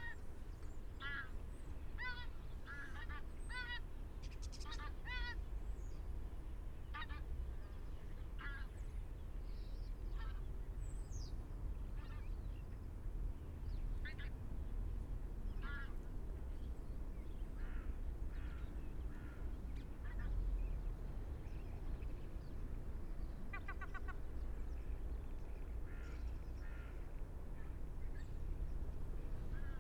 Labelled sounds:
Pink-footed Goose (Anser brachyrhynchus)